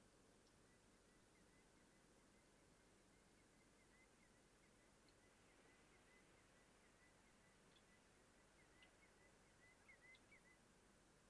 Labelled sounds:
Common Greenshank (Tringa nebularia)
- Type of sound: song
- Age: adult
- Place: Kinloch, Isle of Rum, Scotland, United Kingdom
- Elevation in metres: 10
- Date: 2021-03-20 05:04